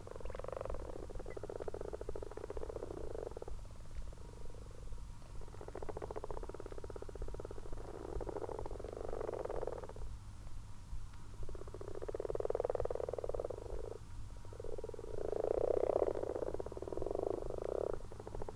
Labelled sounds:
Common Frog (Rana temporaria)
- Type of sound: advertisement call